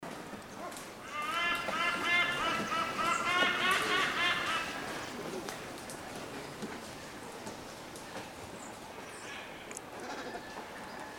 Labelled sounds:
Silvery-cheeked Hornbill (Bycanistes brevis)
- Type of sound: call
- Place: Arsi, Oromia, Ethiopia
- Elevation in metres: 1900
- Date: 2015-01-22 06:34
- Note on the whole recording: At dawn all silvery-cheeked hornbills on the premises were calling in concert. This recording was made slightly later. Unfortunately, several other people were awake as well and busy putting stuff away